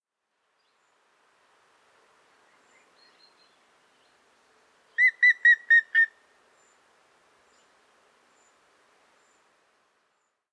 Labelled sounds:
Grey-headed Woodpecker (Picus canus)
- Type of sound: call
- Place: Vaibla Linnujaam (near Vaibla), Viljandi Parish, Viljandi maakond, Estonia
- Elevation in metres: 40
- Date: 2021-09-28 09:00